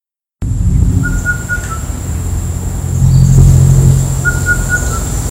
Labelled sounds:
Indian Cuckoo (Cuculus micropterus)
- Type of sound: song
- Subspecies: concretus
- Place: Stapok area of Batu Kawa, Bahagian Kuching, Sarawak, Malaysia
- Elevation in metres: 20
- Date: 2018-11-09 08:38